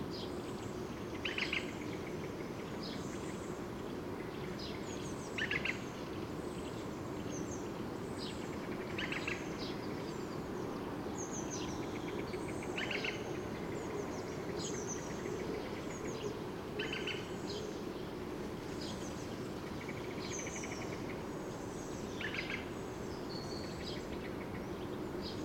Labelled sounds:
European Green Woodpecker (Picus viridis)
- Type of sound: call